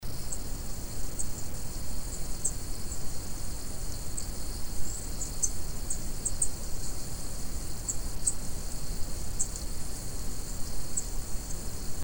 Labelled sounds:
Golden-crowned Tanager (Iridosornis rufivertex)
- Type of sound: call
- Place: Entre La Romelia y El Planchon (PNN Munchique), Charguayaco, Vereda La Romelia, Mpio El Tambo, Cauca, Colombia
- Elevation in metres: 2300
- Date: 2000-09-30 07:30